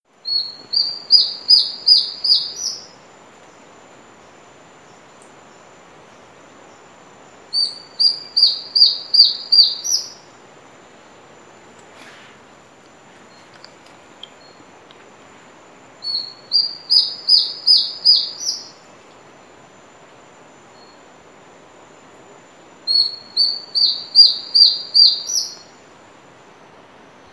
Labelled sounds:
Magdalena Antbird (Sipia palliata)
- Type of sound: song
- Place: San Francisco, Antioquia (Reserva Río Claro), Colombia
- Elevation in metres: 320
- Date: 2018-05-05 06:50